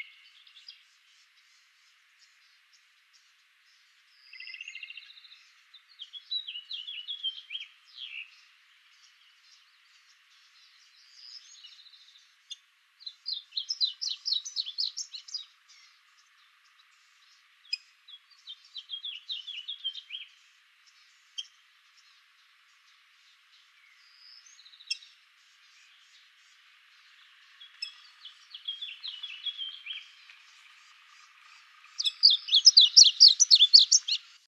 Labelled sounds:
Varied Bunting (Passerina versicolor)
- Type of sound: song